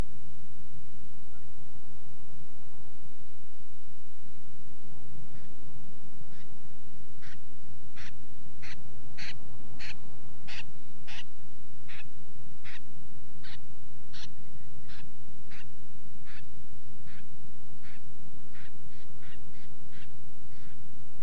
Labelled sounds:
Common Snipe (Gallinago gallinago)
- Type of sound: nocturnal flight call
- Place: Carne, Wexford, County Wexford, Ireland
- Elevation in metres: 0
- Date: 2022-10-12 00:00